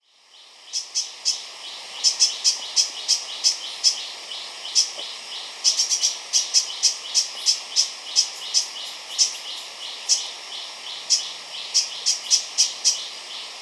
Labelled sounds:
Little Spiderhunter (Arachnothera longirostra)
- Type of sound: call
- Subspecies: cinireicollis
- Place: Telecom Road, Wang Mai village, Chumphon, Thailand
- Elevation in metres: 380
- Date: 2018-10-21 08:59
- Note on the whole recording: Bird observed calling while foraging